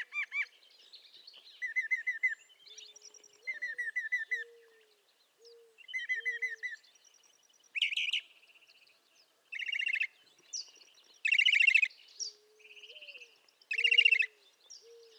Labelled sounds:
Northern Mockingbird (Mimus polyglottos)